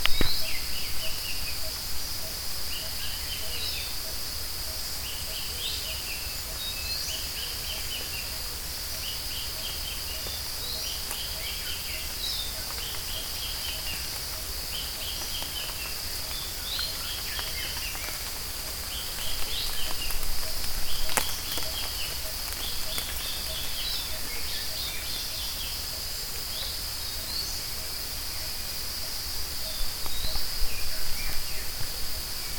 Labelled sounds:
Philippine Hawk-Cuckoo (Hierococcyx pectoralis)
- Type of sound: song
- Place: Nug As Alcoy Cebu, Philippines
- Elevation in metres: 200
- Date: 2019-05-24 06:00